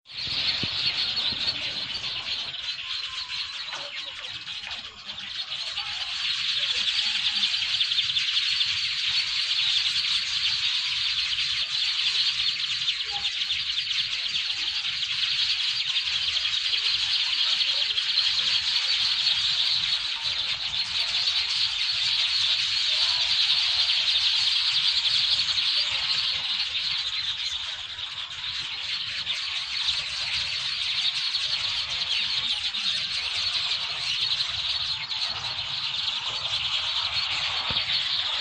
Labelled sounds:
Village Weaver (Ploceus cucullatus)
- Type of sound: song
- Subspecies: nigriceps
- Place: Mandegee farm, oloitoktok, Kenya
- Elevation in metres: 1500
- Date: 2020-11-04 17:55
- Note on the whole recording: several birds display at the nest